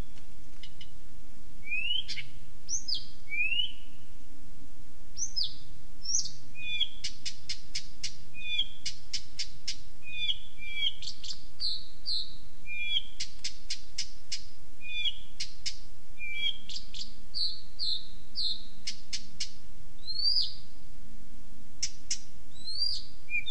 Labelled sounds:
Blyth's Reed Warbler (Acrocephalus dumetorum)
- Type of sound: song